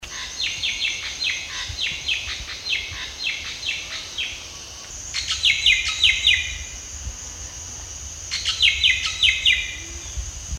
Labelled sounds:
Spangled Drongo (Dicrurus bracteatus)
- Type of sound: song
- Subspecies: carbonarius
- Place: Varirata National Park, National Capital District, Papua New Guinea
- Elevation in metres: 750
- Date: 2006-12-23 14:20